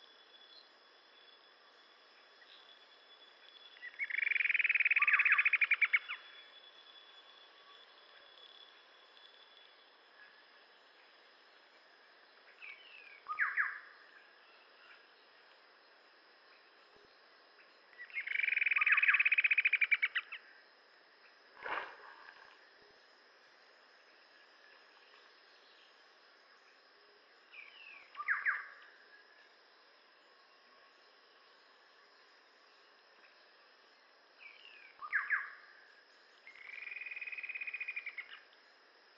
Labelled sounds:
Black-capped Antwren (Herpsilochmus atricapillus)
- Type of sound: song